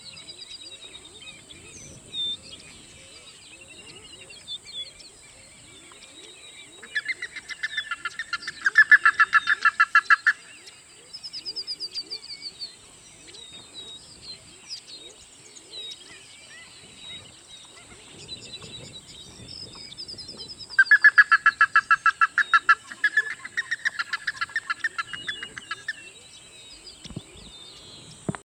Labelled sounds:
Plumbeous Ibis (Theristicus caerulescens)
- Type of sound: call